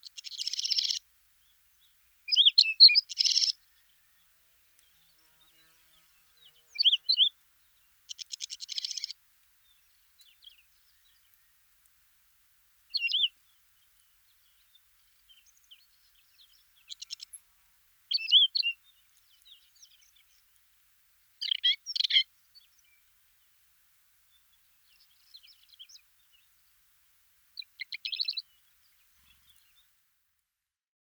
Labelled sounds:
Whinchat (Saxicola rubetra)